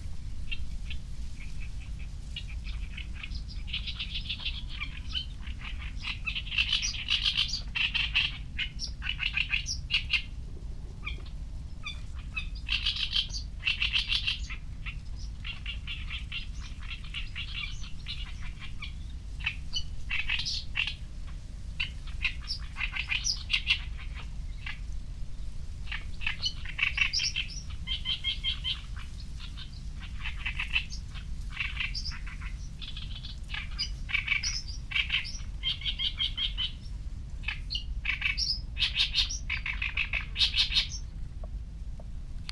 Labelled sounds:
Oriental Reed Warbler (Acrocephalus orientalis)
- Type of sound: song